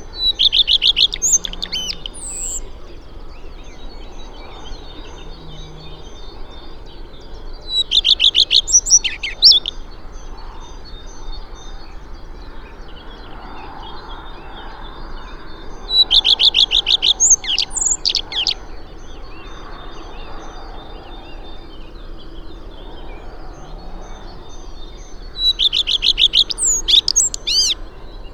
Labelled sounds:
Common Redstart (Phoenicurus phoenicurus)
- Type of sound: song